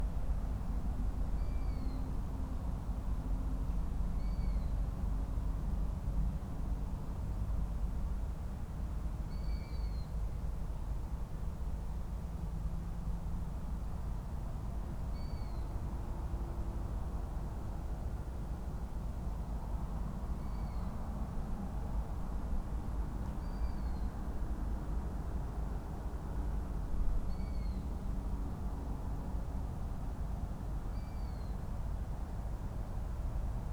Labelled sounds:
Long-eared Owl (Asio otus)
- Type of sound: begging call
- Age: juvenile
- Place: Précy-sous-Thil, Côte-d'Or, Bourgogne-Franche-Comté, France
- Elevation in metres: 320
- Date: 2021-07-22 01:37